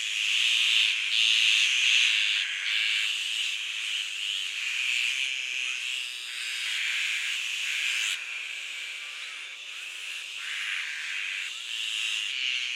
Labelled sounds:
Azure-winged Magpie (Cyanopica cyanus)